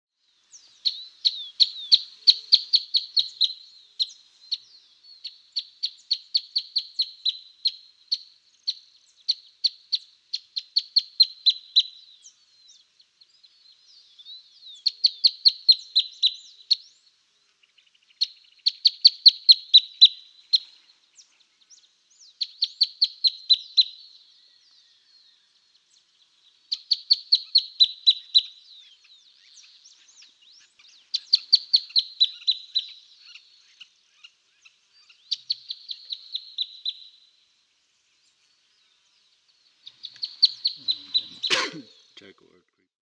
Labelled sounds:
Chaco Earthcreeper (Tarphonomus certhioides)
- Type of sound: song
- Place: North of Cafayate, Salta, Argentina
- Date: 2013-10-14 10:00